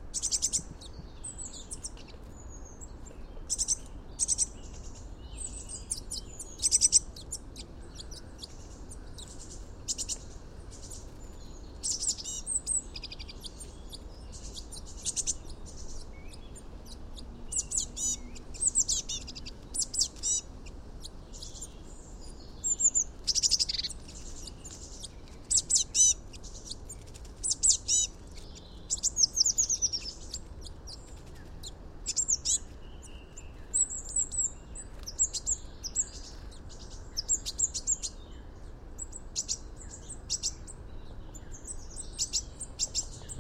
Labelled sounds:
Eurasian Blue Tit (Cyanistes caeruleus)